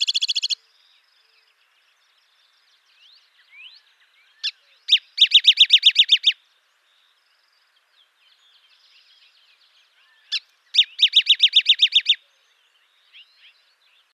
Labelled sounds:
Canyon Towhee (Melozone fusca)
- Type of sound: song